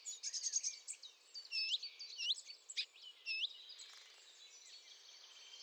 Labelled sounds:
Willow Warbler (Phylloscopus trochilus)
- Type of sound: flight call, high whistle
- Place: Ville-d'Avray, Hauts-de-Seine, Île-de-France, France
- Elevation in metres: 130
- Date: 2020-04-23 07:00